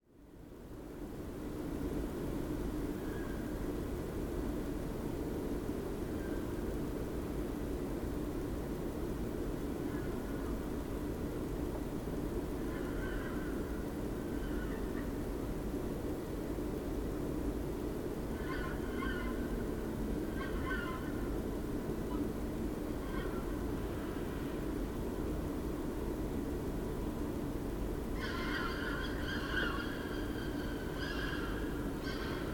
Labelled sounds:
Greater White-fronted Goose (Anser albifrons)
- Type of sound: nocturnal flight call
- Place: Uppsala, Uppsala, Uppsala län, Sweden
- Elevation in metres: 30
- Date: 2022-03-22 23:42
- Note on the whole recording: Large flock passing by on nocmig in suburban Uppsala. Long recording while they are approaching from a distance